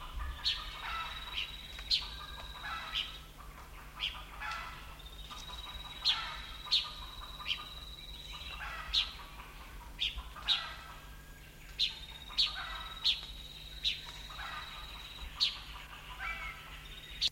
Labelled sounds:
Red Junglefowl (Gallus gallus)
- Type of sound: call